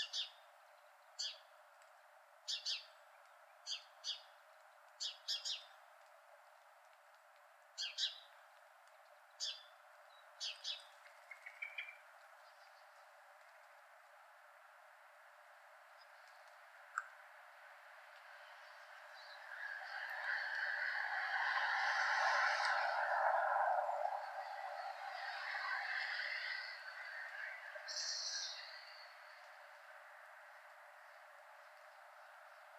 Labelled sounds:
Eurasian Tree Sparrow (Passer montanus)